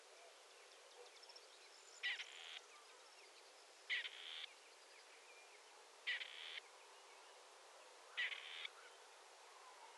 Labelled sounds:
Grey Partridge (Perdix perdix)
- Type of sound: song
- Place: Réserve du GONm (near Saint-Sylvain), Calvados, Normandy, France
- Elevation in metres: 60
- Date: 2024-04-12 20:38